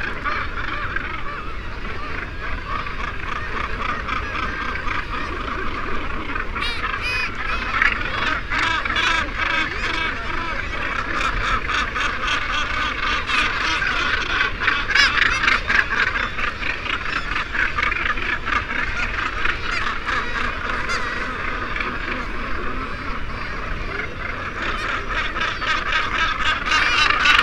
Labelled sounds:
Northern Gannet (Morus bassanus)